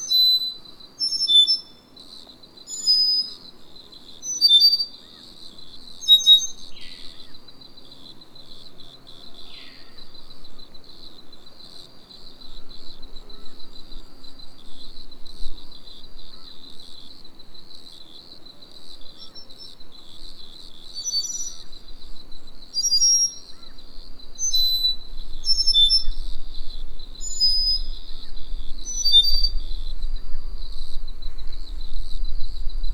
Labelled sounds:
Andean Solitaire (Myadestes ralloides)
- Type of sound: song